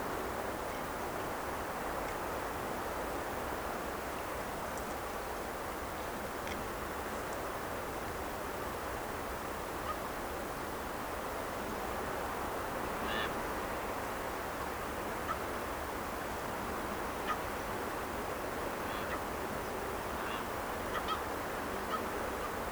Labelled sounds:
Slender-billed Gull (Chroicocephalus genei)